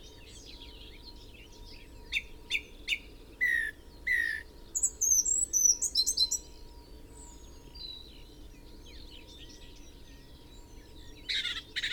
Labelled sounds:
Song Thrush (Turdus philomelos)
- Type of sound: song